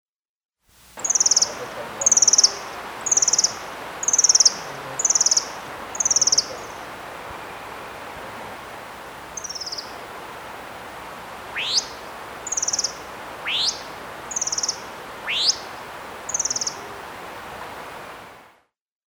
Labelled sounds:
Mountain Peltops (Peltops montanus)
- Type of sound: call
- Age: adult
- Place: Ambua Lodge, Southern Highlands, Papua New Guinea
- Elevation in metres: 2100
- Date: 1993-10-03 06:40
- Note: Unsure if this is just a call or perhaps its song with the second call type included